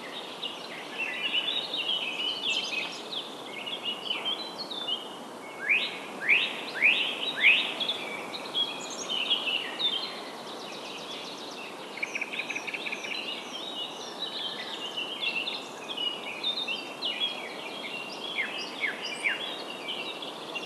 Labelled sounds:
Song Thrush (Turdus philomelos)
- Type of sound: song